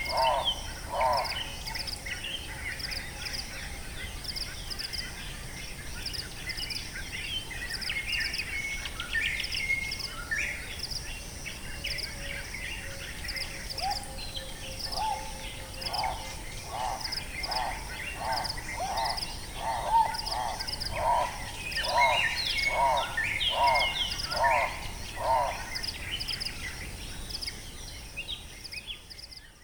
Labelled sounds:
Schalow's Turaco (Tauraco schalowi)
- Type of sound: call